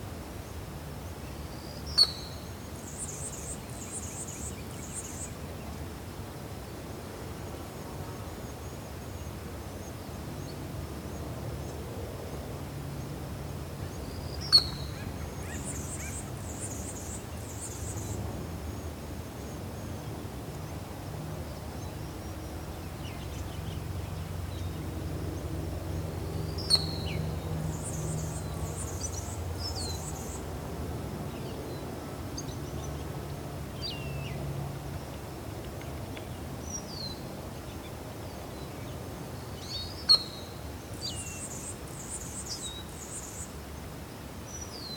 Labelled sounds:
Anna's Hummingbird (Calypte anna)